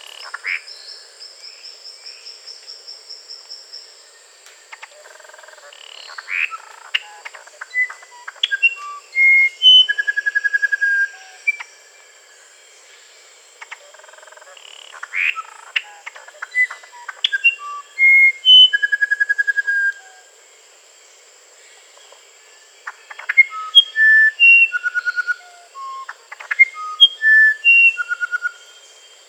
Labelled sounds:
Musician Wren (Cyphorhinus arada)
- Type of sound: song